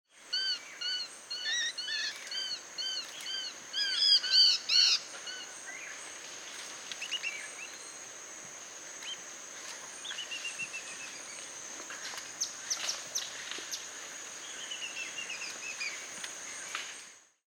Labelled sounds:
White-flanked Antwren (Myrmotherula axillaris)
- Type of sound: call
- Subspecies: albigula
- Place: Pipeline road, Panama
- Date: 2015-02-21 17:30